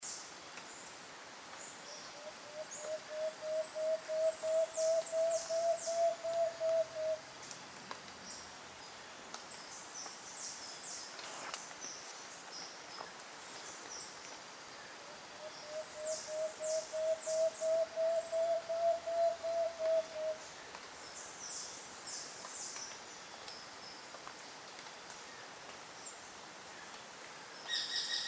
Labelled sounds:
Plain-backed Antpitta (Grallaria haplonota)
- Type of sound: song
- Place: Brisas, Colombia
- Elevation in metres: 1400
- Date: 2021-11-05 08:00